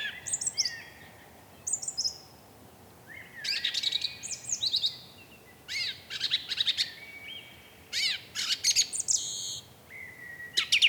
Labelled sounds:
Song Thrush (Turdus philomelos)
- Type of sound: song